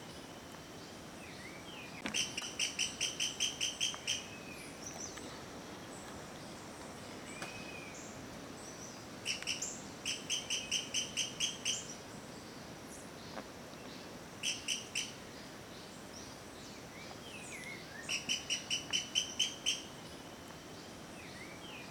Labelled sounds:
Scale-crested Pygmy Tyrant (Lophotriccus pileatus)
- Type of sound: call
- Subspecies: luteiventris
- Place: Altos de Maria, El Valle, Panama
- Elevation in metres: 1100
- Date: 2014-03-25 09:30
- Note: Bird calling from under story, 2M off ground on exposed limbs